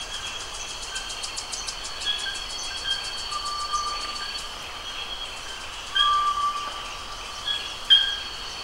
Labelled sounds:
Grey Tinamou (Tinamus tao)
- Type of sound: call
- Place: Palmichal area, Carabobo, Venezuela
- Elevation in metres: 600
- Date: 2003-07-22 18:30
- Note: ID certainty 90%. (Archiv. tape 171 side B track 1 seq. B)